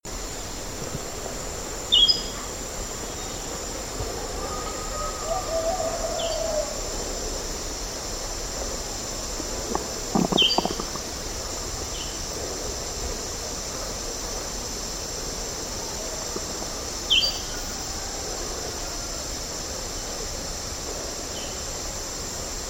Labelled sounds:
Cardinal Myzomela (Myzomela cardinalis)
- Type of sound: call
- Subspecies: sanfordi
- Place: Rennell Island (near Kangua), Rennell and Bellona Province, Solomon Islands
- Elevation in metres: 10
- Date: 2015-05-11 09:00
- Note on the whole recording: Clearly multiple species in this complex